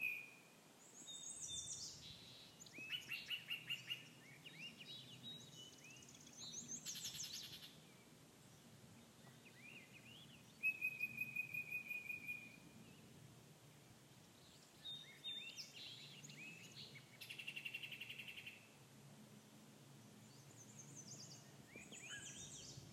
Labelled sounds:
Yellow-breasted Chat (Icteria virens)
- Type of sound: song
- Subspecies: auricollis
- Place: Pitt Meadows, Greater Vancouver, British Columbia, Canada
- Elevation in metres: 10
- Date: 2019-06-15 09:30